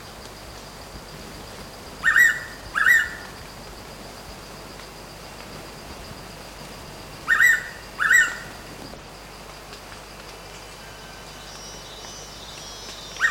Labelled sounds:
Blue-winged Pitta (Pitta moluccensis)
- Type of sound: song
- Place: Khao Nor Chu Chi, Krabi, Thailand
- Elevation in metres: 70
- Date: 1988-04-25 18:00
- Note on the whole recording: One bird a few m up in trees and flying around. Overgrown rubber plantation, surrounded by secondary forest